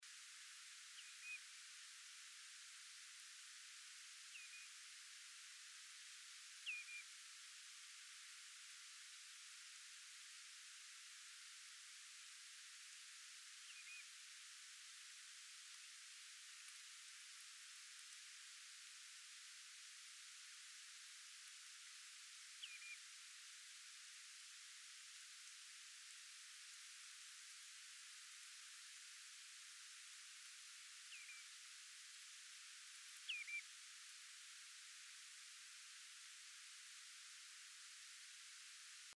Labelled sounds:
Common Redshank (Tringa totanus)
- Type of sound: call, flight call, migration, trekroep
- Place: Mookerhei, Mook en Middelaar, Limburg, Netherlands
- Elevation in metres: 40
- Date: 2018-09-01 10:24